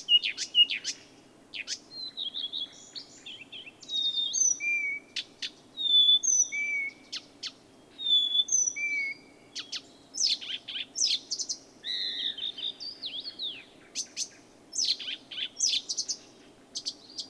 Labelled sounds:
Blyth's Reed Warbler (Acrocephalus dumetorum)